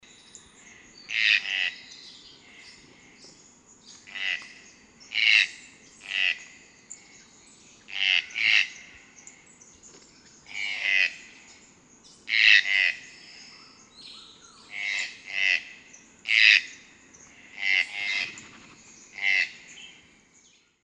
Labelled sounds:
Green-billed Toucan (Ramphastos dicolorus)
- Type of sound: call
- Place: Serra do Mar State Park. Santa Virgínia, Brazil
- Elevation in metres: 900
- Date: 2001-08-28 09:11
- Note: Rio Ipiranga trail. Several birds in the canopy